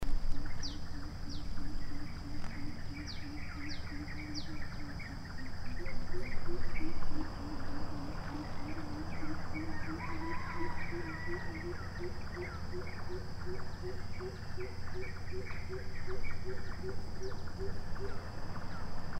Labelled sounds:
Greater Coucal (Centropus sinensis)
- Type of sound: duet, song
- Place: Ko Phra Thong Island Nature Resort, Thailand
- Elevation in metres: 10
- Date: 2016-02-18 06:25
- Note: Distant duetting